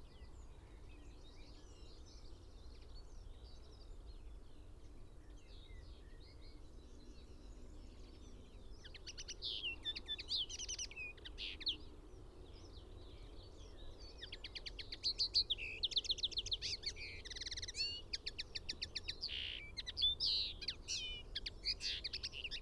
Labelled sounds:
Common Linnet (Linaria cannabina)
- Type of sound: song